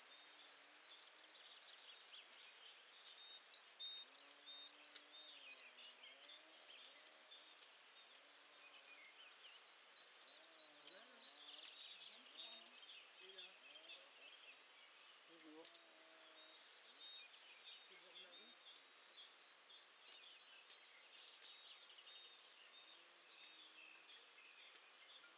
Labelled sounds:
Rock Bunting (Emberiza cia)
- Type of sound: call